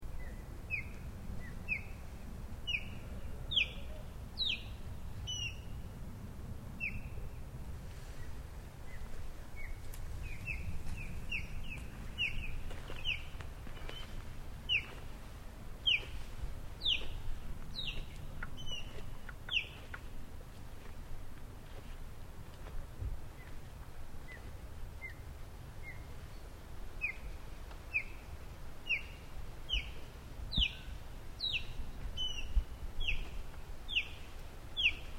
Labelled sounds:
Western Osprey (Pandion haliaetus)
- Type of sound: call, pair calling near nest
- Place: United States Sanibel Island (near Sanibel), Lee, Florida, United States
- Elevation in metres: 0
- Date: 2011-12-29 15:00